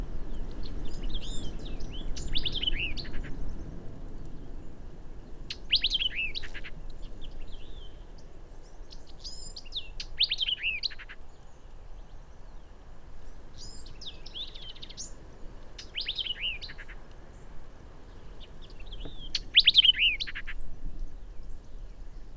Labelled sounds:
White-eyed Vireo (Vireo griseus)
- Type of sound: song
- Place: General Bravo, Nuevo León, Mexico
- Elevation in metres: 260
- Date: 2017-07-20 09:30